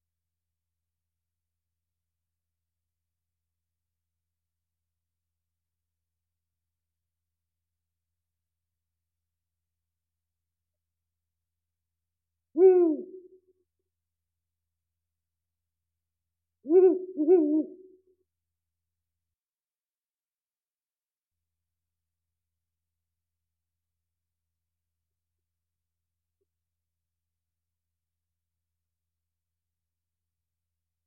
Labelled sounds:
Ural Owl (Strix uralensis)
- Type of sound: call